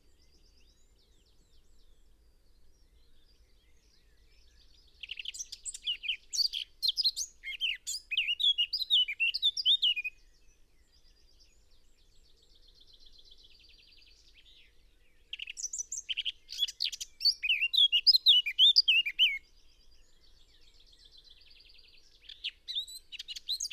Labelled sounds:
Eurasian Blackcap (Sylvia atricapilla)
- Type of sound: song